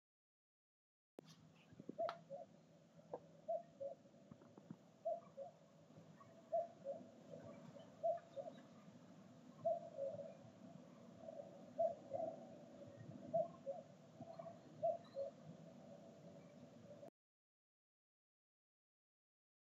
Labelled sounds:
Common Cuckoo (Cuculus canorus)
- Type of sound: song
- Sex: male
- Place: Aalst, Oost-Vlaanderen, Vlaanderen, Belgium
- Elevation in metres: 50
- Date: 2016-04-23 19:58
- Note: Enregistrement : smartphone, début et et fin coupés (bruits parasites). Converti en mp3 sur PC. Sans autre modification. Environnement : grands saules, taillis sur sol humide, friche ouverte. Comportement : cet individu chante souvent le matin et à cette heure